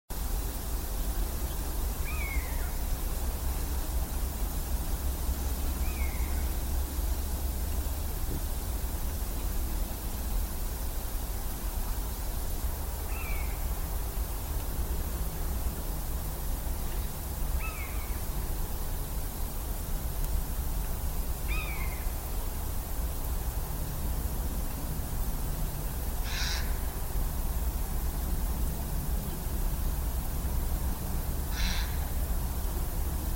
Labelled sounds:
Eurasian Jay (Garrulus glandarius)
- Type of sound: call, imitation
- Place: Königstuhl Heidelberg, Germany
- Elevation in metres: 550
- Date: 2021-11-24 11:50